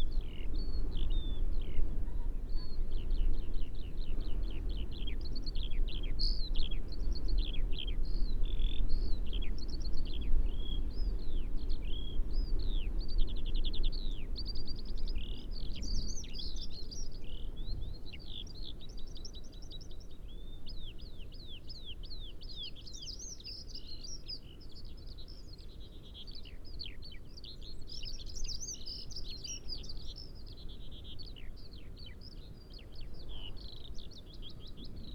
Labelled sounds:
Eurasian Skylark (Alauda arvensis)
- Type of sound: song